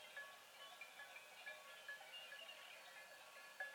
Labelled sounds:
Water Rail (Rallus aquaticus)
- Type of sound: nocturnal flight call
- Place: Saint-Pierre-dels-Forçats, Pyrénées-Orientales, Occitanie, France
- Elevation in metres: 1600
- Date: 2020-08-18 03:00